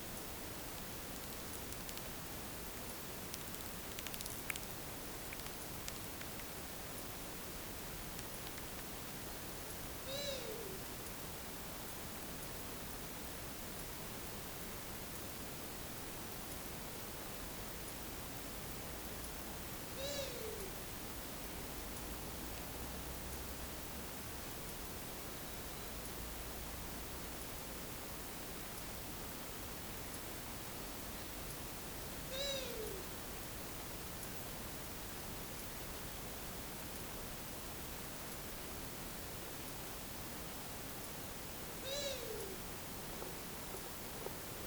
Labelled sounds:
Long-eared Owl (Asio otus)
- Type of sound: song